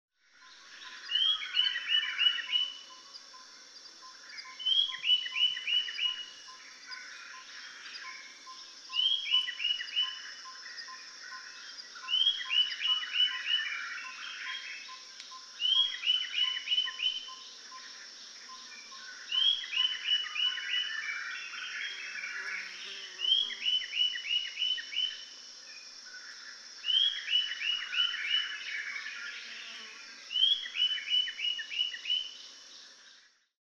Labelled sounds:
White-browed Scrub Robin (Cercotrichas leucophrys)
- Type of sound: song
- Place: Mad Man's crossing, Jimbe drainage, North-western province, Zambia
- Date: 2019-09-22 06:30